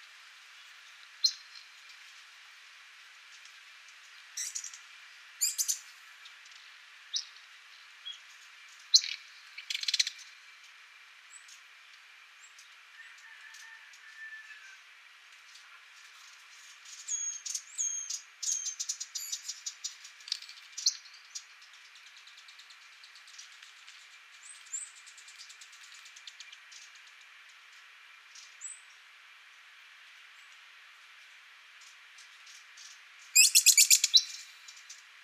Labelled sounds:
Violet-crowned Hummingbird (Leucolia violiceps)